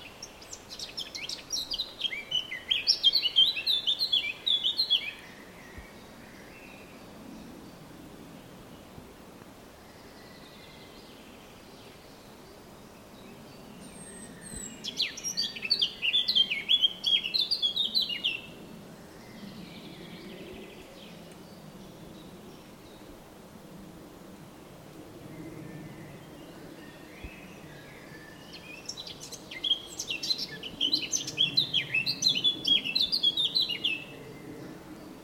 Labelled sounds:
Eurasian Blackcap (Sylvia atricapilla)